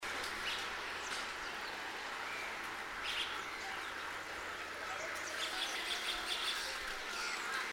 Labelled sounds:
Bank Myna (Acridotheres ginginianus)
- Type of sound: call, flight call
- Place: Dabolim, South Goa, Goa, India
- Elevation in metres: 50
- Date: 2015-07-26 06:30
- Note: Last few rapid notes are flight call